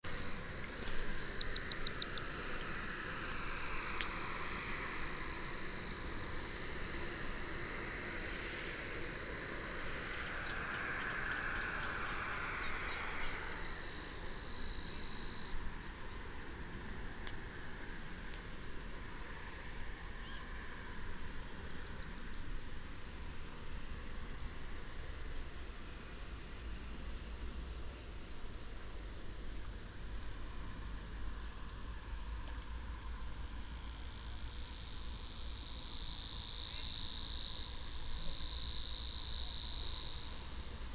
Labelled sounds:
Common Sandpiper (Actitis hypoleucos)
- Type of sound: flight call
- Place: Nadrybie Lake after landslides in the mine called Baltic, Poland
- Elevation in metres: 170
- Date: 2014-07-13 21:55